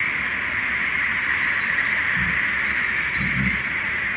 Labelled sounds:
Australasian Grebe (Tachybaptus novaehollandiae)
- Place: Ben Boyd National Park -- Green Cape, Australia
- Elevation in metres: 110
- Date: 2020-10-04 21:14